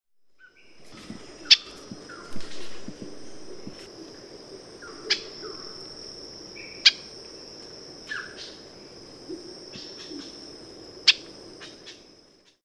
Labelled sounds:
Kadavu Fantail (Rhipidura personata)
- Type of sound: call
- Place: Vunisea - Namara Road, Kadavu, Fiji
- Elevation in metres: 100
- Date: 2012-06-28 16:03
- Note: Bird foraging in low strata on edge of secondary forest. Recording equipment: Telinga Pro 7 Stereo Dat Mic, Sound Devices 702